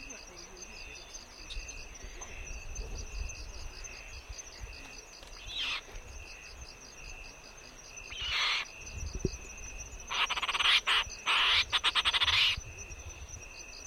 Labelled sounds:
Swinhoe's Storm Petrel (Hydrobates monorhis)